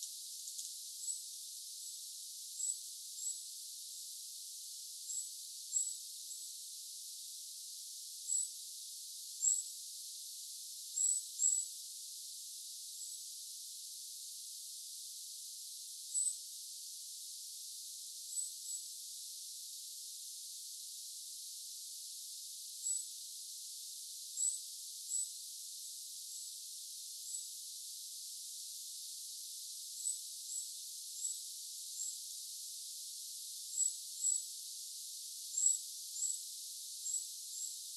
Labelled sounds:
Goldcrest (Regulus regulus)
- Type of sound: call